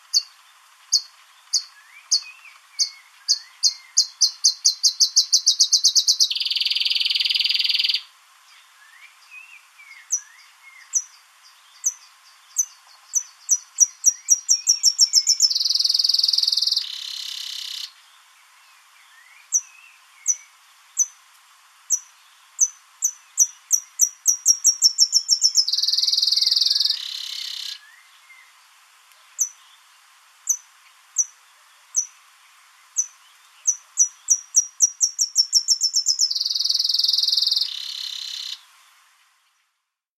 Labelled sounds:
Knysna Warbler (Bradypterus sylvaticus)
- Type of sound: song
- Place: Port Alfred, Eastern Cape, South Africa
- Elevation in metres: 0
- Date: 2015-09-19 10:36